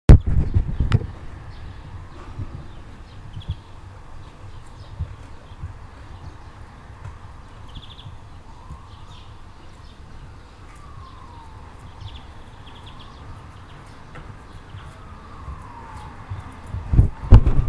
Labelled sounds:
European Greenfinch (Chloris chloris)
- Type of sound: call
- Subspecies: aurantiiventris
- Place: sevilla, andalucía, Spain
- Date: 2014-05-12